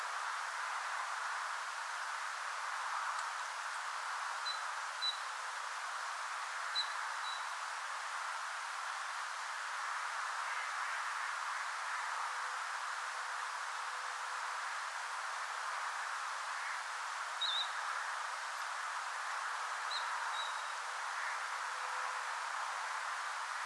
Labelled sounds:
Eurasian Coot (Fulica atra)
- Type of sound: nocturnal flight call, anthropogenic
- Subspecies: atra
- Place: Stratford-on-Avon District (near Earlswood), Warwickshire, England, United Kingdom
- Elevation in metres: 140
- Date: 2022-09-03 01:56